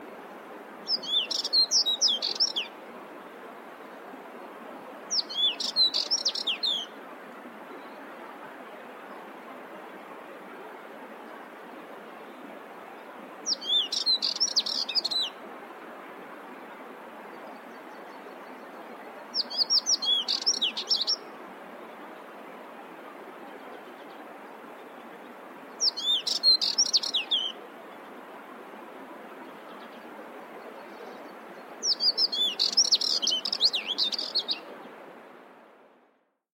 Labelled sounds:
Spectacled Warbler (Curruca conspicillata)
- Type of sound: song
- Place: Evolène, Hérens, Valais, Switzerland
- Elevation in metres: 2100
- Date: 2017-06-03 09:30
- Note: Unpaired male. Very rare vagrant & even rarer breeder in Switzerland (a couple confirmed breeding records). Above tree line in rocky alpine habitat with scattered larch trees and some junipers. Breeding occurred in Switzerland in the same canton and even same elevation!